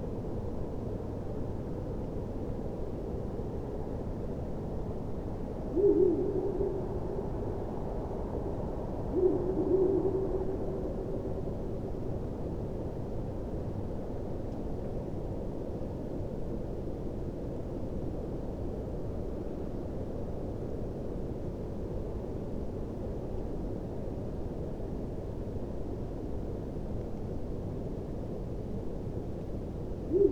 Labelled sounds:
Ural Owl (Strix uralensis)
- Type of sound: song